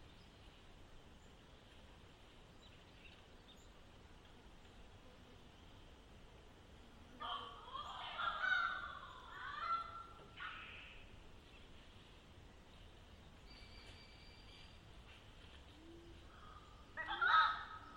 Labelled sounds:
Orange-footed Scrubfowl (Megapodius reinwardt)
- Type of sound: call